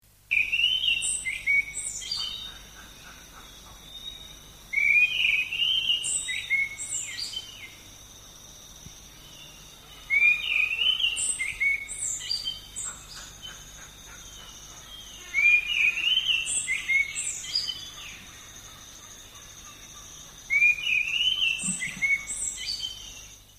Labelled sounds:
Orange Ground Thrush (Geokichla gurneyi)
- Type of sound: song
- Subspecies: otomitra
- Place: Ndundulu, Udzungwa Mts, Iringa Region, Tanzania
- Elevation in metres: 1550